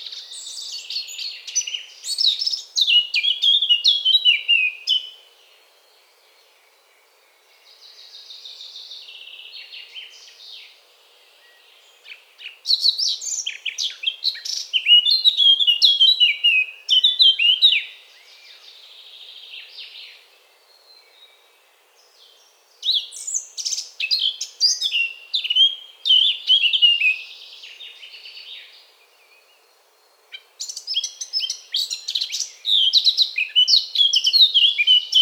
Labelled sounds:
Eurasian Blackcap (Sylvia atricapilla)
- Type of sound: song